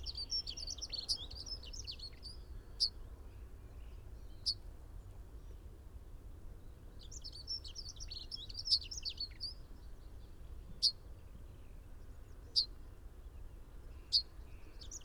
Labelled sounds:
Yellowhammer (Emberiza citrinella)